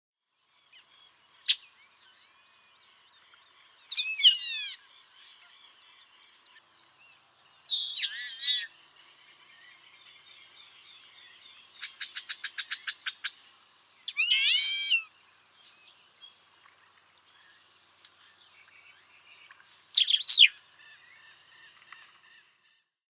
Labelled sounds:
Yellow-winged Blackbird (Agelasticus thilius)
- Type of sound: call
- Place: Laguna de Santa Elena, Quillón, Chile
- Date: 2018-12-06 06:30